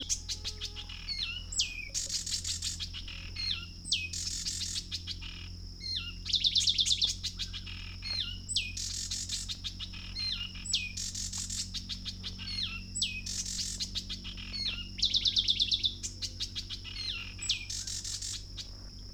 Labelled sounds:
Zapata Wren (Ferminia cerverai)
- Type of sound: song
- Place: La Turba, Cienaga Zapata, Matanzas, Cuba
- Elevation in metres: 10
- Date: 2014-02-26 07:00